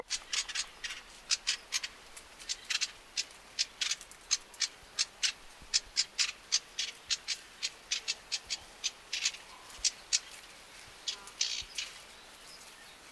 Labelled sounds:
Eurasian Reed Warbler (Acrocephalus scirpaceus)
- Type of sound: alarm call
- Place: Ronda (La Indiana-río Guadiaro), Málaga, Andalucía, Spain
- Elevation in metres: 460
- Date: 2022-06-29 12:00